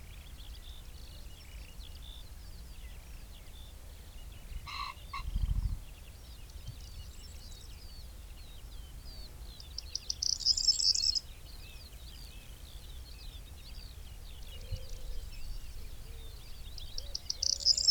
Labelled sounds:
Corn Bunting (Emberiza calandra)
- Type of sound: song